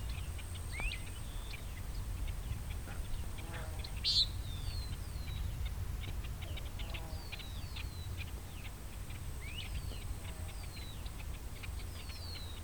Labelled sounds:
Common Nighthawk (Chordeiles minor)